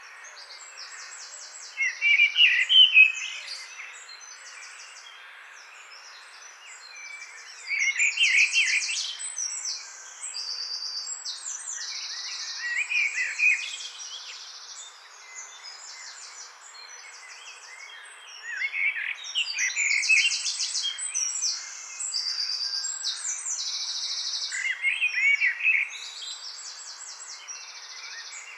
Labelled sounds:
Common Blackbird (Turdus merula)
- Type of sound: song